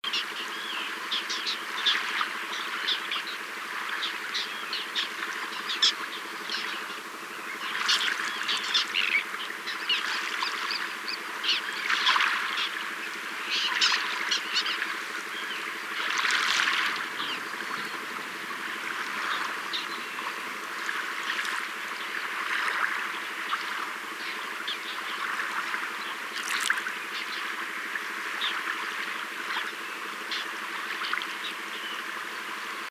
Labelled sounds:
Sandwich Tern (Thalasseus sandvicensis)
- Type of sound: alarm call, flight call
- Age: adult, juvenile
- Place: Nowy Dwór Gdański County, Pomeranian Voivodeship, Poland
- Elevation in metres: 0
- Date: 2013-09-05 15:13
- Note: birds over the colony disputing about the fish bringing by one bird